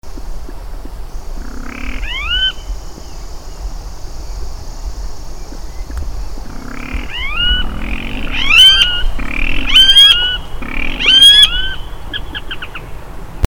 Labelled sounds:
Blackish Rail (Pardirallus nigricans)
- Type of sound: song
- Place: Itamonte, Minas Gerais State - near road 354, Brazil
- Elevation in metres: 1